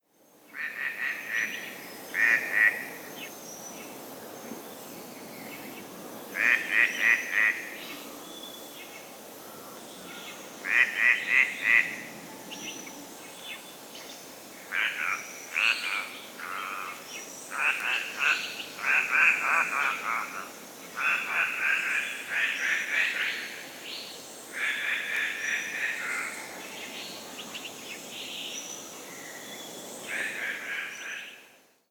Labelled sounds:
Palawan Crow (Corvus pusillus)
- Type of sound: call
- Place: St. Paul's Subterranean national park, Palawan, Philippines
- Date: 1985-04-04 08:30